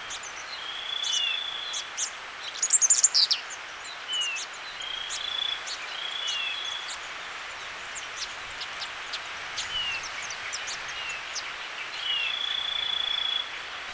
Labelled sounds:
Chestnut-throated Apalis (Apalis porphyrolaema)
- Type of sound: song